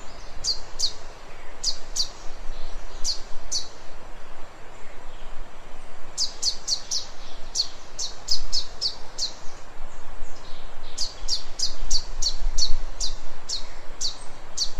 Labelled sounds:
Chestnut-capped Warbler (Basileuterus delattrii)
- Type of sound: call